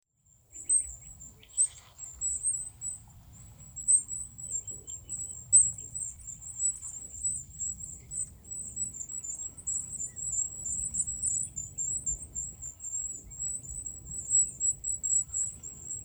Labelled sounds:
Goldcrest (Regulus regulus)
- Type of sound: call, song
- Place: Høsbjør, Ringsaker, County of Hedmark, Norway
- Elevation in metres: 150
- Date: 2019-01-19 13:36
- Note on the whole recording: Group of about 10 , feeding